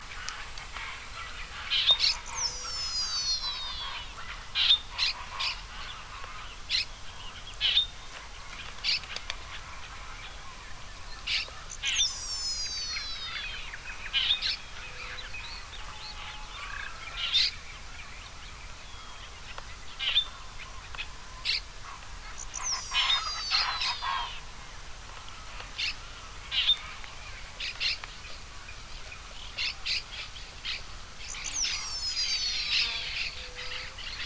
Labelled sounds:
Yellowish Pipit (Anthus lutescens)
- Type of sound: song
- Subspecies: lutescens
- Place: Transpantaneira, Mato Grosso, Brazil
- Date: 2005-07-28 09:00
- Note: ID certainty 100%. (Archiv. tape 376 side B track 20 seq. A)